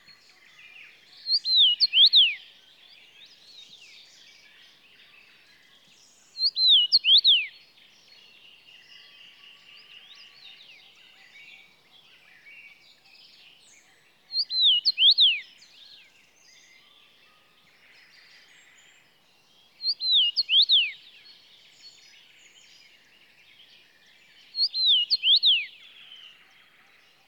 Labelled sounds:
Common Rosefinch (Carpodacus erythrinus)
- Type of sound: song
- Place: Lummelunda, Gotland, Sweden
- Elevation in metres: 0
- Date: 2015-05-28 04:52